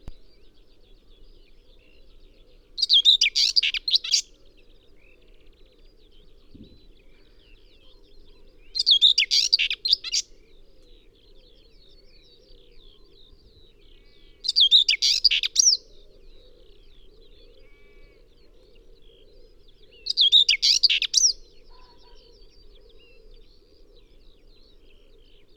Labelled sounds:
Common Whitethroat (Curruca communis)
- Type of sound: song